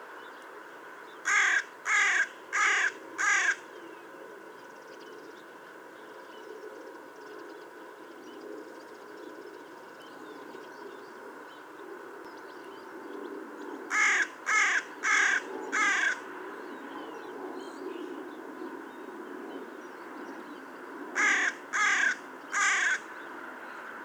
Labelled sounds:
Hooded Crow (Corvus cornix)
- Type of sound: call
- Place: Espace littoral dunaire protégé (near Bastia), Haute-Corse, Corse, France
- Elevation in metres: 0
- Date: 2024-04-06 07:30